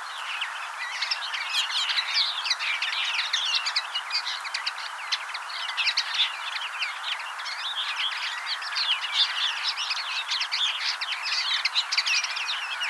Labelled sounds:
Common Linnet (Linaria cannabina)